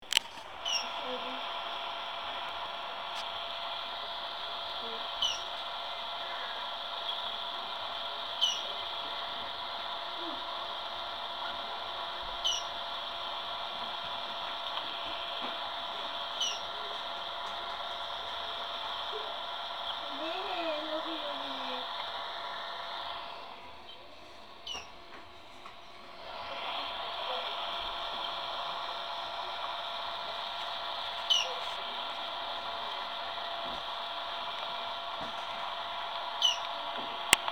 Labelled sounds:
White-browed Piculet (Sasia ochracea)
- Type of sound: call
- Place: Palaw (near Kyaukkayan), Myeik, Tanintharyi Region, Myanmar
- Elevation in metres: 60
- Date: 2019-02-10 10:30